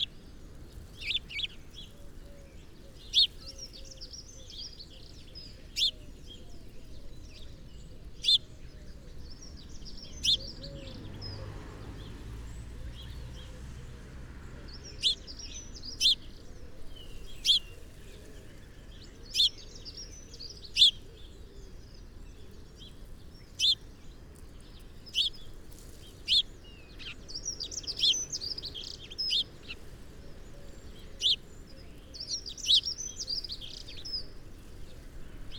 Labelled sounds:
Eurasian Tree Sparrow (Passer montanus)
- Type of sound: call